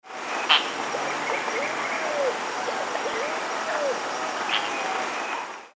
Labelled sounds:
Masked Tityra (Tityra semifasciata)
- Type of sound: call
- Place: Yaguarete Forest, San Pedro, Paraguay
- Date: 2000-08-09